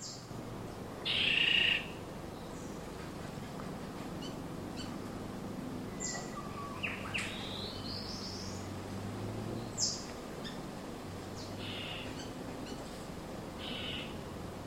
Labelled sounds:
Varied Triller (Lalage leucomela)
- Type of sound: call